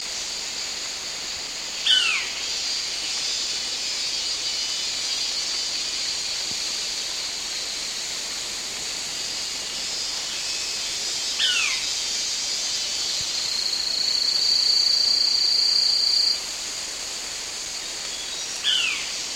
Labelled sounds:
Bar-bellied Pitta (Hydrornis elliotii)
- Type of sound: call
- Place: Cuc Phuong NP, Vietnam
- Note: Previously published on AVoCet as AV5461. Certainty: 100%. ID determined by: seen. GPS: xeno-canto. Recorded May 26-31, 1994